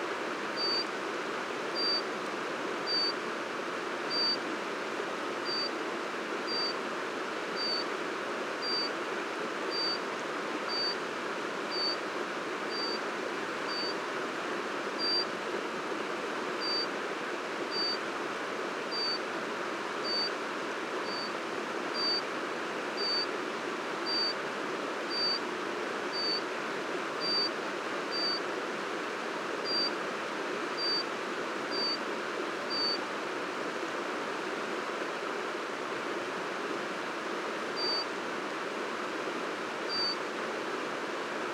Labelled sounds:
Plumbeous Water Redstart (Phoenicurus fuliginosus)
- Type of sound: call